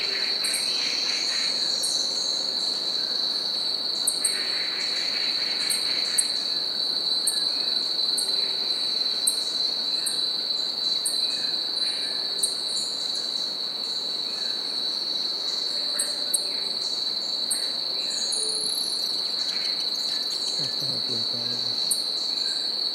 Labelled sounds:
Buff-tailed Coronet (Boissonneaua flavescens)